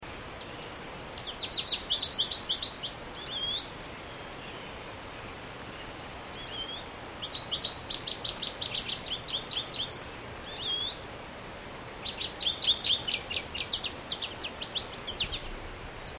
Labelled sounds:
American Goldfinch (Spinus tristis)
- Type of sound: call, song
- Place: Palmyra, NJ, United States
- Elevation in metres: 5
- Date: 2010-04-22
- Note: song by male, calls by accompanying female